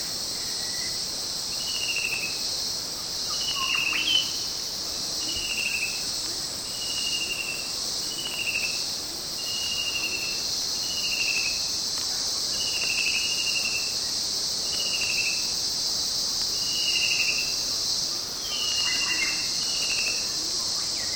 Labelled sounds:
Chestnut-breasted Cuckoo (Cacomantis castaneiventris)